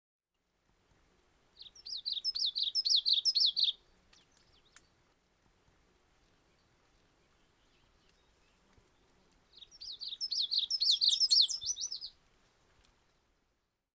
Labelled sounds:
Common Yellowthroat (Geothlypis trichas)
- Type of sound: song
- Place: Canoe Reach, Kinbasket Lake, British Columbia, Canada
- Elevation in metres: 750
- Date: 2014-06-12 09:30